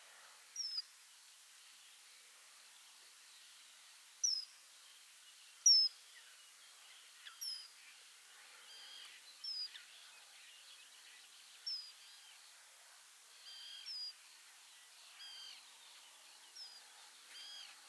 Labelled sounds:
Common Kingfisher (Alcedo atthis)
- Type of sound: flight call
- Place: Trilbardou, Seine-et-Marne, Île-de-France, France
- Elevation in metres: 40
- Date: 2019-05-25 18:00
- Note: Kingfisher calling in flight whilst crossing a lake (and passing the recorder), a former gravel pit reconverted as a nature reserve. Background noises: unidentified immature Larus sp. (magna), commercial plane Distance: ~30m at closest Equipment: Tascam DR-100mkIII + Sennheiser ME-66/K6 + Rycote Windjammer Edits: -12dB high-pass filter at 4500Hz